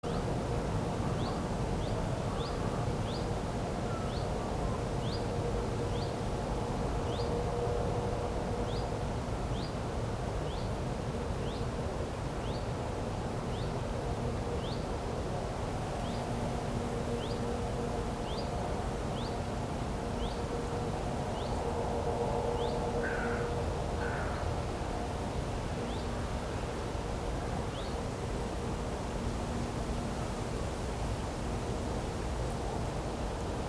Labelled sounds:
Common Chiffchaff (Phylloscopus collybita)
- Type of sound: call
- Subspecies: abietinus
- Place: Kharabalinskiy rayon, Astrakhanskaya oblast', Russian Federation
- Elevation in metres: -20
- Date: 2016-10-15 08:00